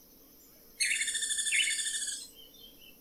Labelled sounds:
Sepia-capped Flycatcher (Leptopogon amaurocephalus)
- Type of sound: song
- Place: Botucatu, São Paulo, Brazil
- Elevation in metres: 850
- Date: 2018-12-31 08:30